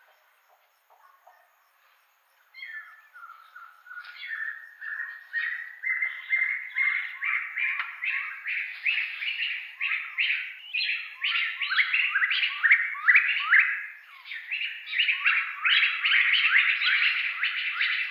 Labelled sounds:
Stone Partridge (Ptilopachus petrosus)
- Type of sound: song